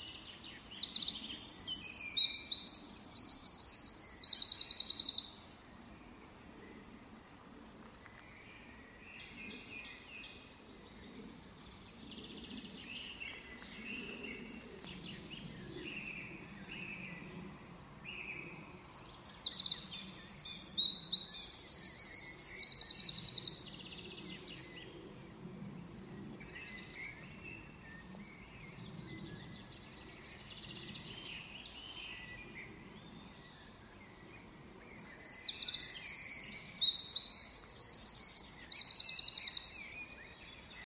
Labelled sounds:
Eurasian Wren (Troglodytes troglodytes)
- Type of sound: song